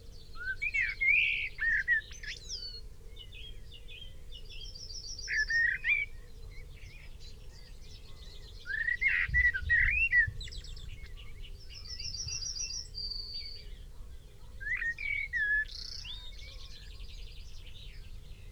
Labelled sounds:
Common Blackbird (Turdus merula)
- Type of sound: song